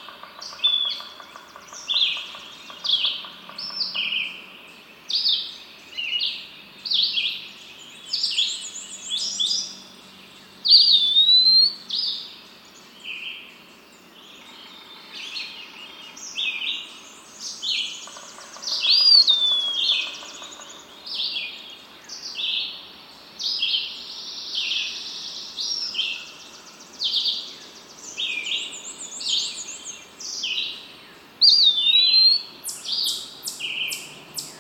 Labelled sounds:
Eastern Wood Pewee (Contopus virens)
- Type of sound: song